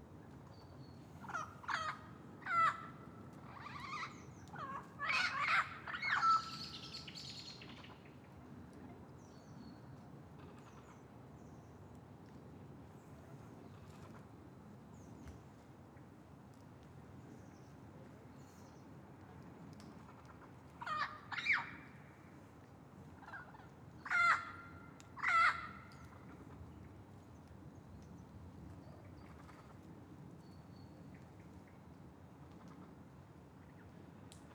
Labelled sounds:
Yellow-headed Amazon (Amazona oratrix)